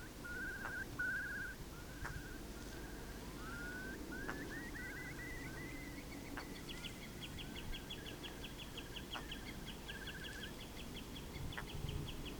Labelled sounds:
Willow Ptarmigan (Lagopus lagopus)